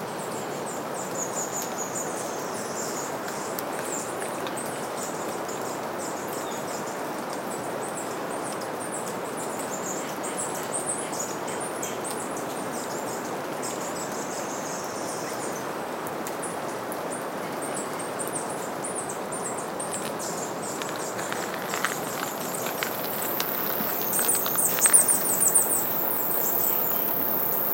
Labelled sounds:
Violet-headed Hummingbird (Klais guimeti)